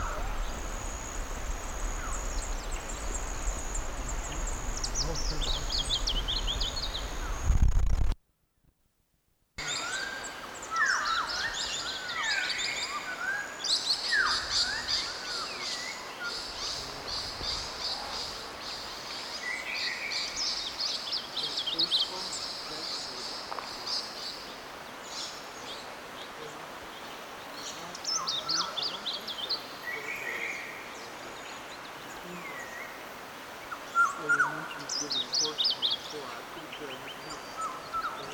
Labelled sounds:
Black Berrypecker (Melanocharis nigra)
- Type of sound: song